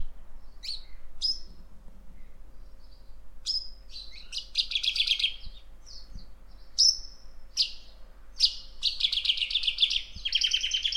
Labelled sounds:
Cape Wagtail (Motacilla capensis)
- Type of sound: call, song
- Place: Overstrand Local Municipality (near De Kelders), Overberg District Municipality, Western Cape, South Africa
- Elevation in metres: 40
- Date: 2020-03-01 08:00
- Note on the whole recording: - Video Mic ME on Iphone - little noise reduction - bird in backyard